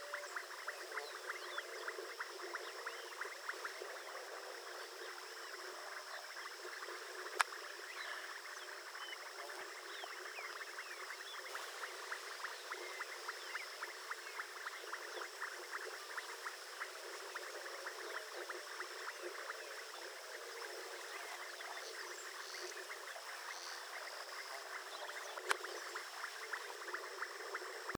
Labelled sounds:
Strange-tailed Tyrant (Alectrurus risora)
- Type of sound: call